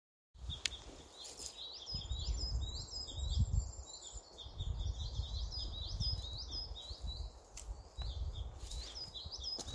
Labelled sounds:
Red Crossbill (Loxia curvirostra)
- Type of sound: call
- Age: adult
- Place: Longobucco, Province of Cosenza, Calabria, Italy
- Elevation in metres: 1400
- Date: 2022-04-29 10:30